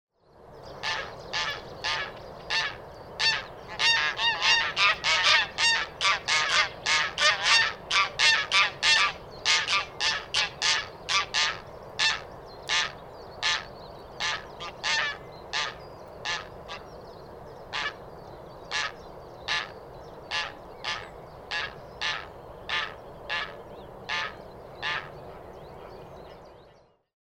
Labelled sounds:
Greylag Goose (Anser anser)
- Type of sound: call
- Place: Zonhoven, Limburg, Vlaanderen, Belgium
- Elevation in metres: 40
- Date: 2021-03-30 09:30
- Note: Calls of a pair on the water